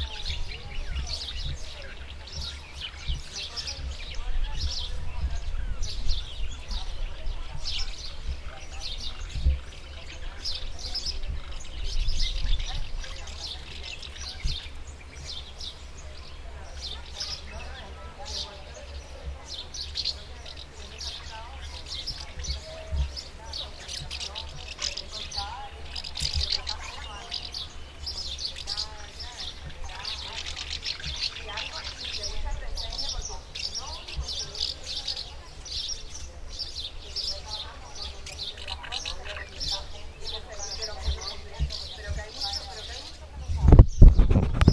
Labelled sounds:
Common House Martin (Delichon urbicum)
- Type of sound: call